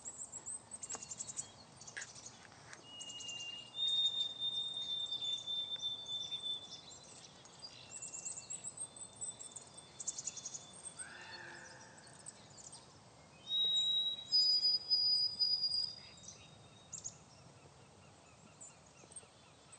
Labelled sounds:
White-throated Sparrow (Zonotrichia albicollis)